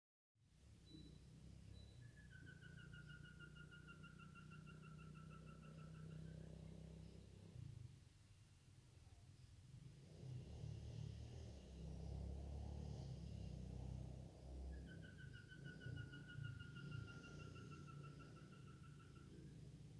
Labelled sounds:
Pacific Pygmy Owl (Glaucidium peruanum)
- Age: adult
- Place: Trigopampa, Otuzco, La Libertad, Peru
- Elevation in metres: 2700
- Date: 2020-10-16 17:47